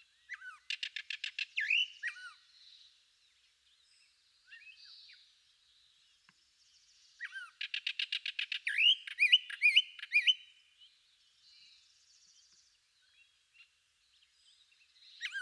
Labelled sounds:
Blue Mockingbird (Melanotis caerulescens)
- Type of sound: song